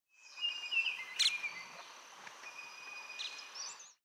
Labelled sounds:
Streaked Spiderhunter (Arachnothera magna)